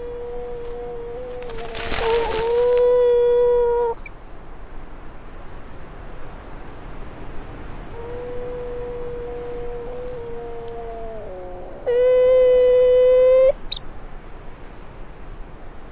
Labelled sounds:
Magenta Petrel (Pterodroma magentae)
- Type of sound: call